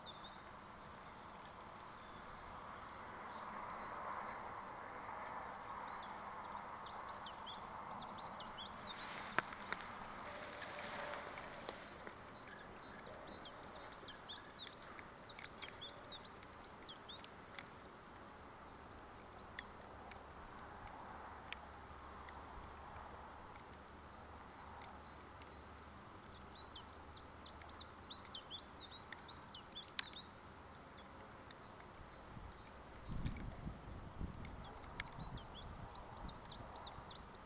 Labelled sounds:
Common Chiffchaff (Phylloscopus collybita)
- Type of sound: song